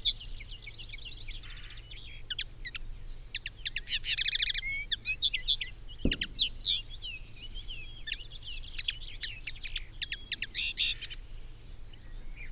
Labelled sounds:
Common Linnet (Linaria cannabina)